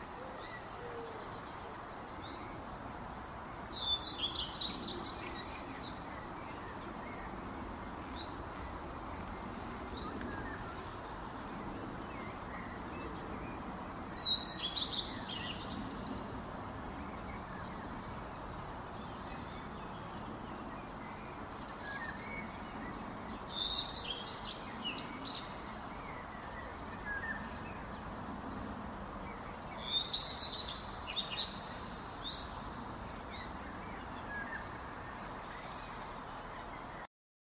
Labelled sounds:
Common Redstart (Phoenicurus phoenicurus)
- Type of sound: song